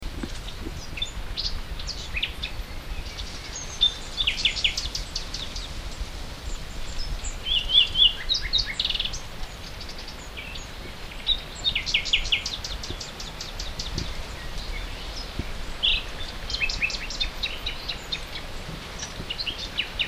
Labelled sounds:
Common Nightingale (Luscinia megarhynchos)
- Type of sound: song
- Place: Monfragüe (near Malpartida de Plasencia), Cáceres, Extremadura, Spain
- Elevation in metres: 280
- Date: 2014-05-15 10:30
- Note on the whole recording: Song coming from strawberry-trees (Arbutus unedo) on the roadside, above the Tietar River. This song could be that of a Common Nightingale, but I am not completely sure. Some notes and phrases are different from the typical song of this species